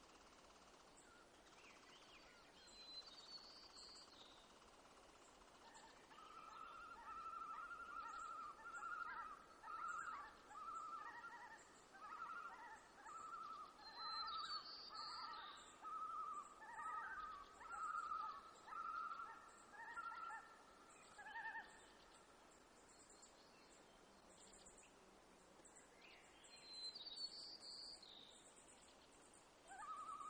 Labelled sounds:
Common Loon (Gavia immer)
- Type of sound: call
- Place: Florence Creek Lake, Alaska, United States
- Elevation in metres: 255
- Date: 2018-06-30